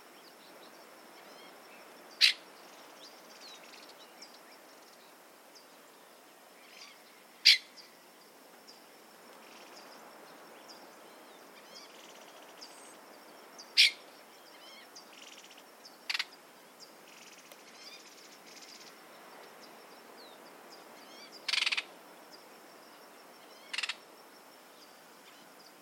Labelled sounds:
Grey Thrasher (Toxostoma cinereum)
- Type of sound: call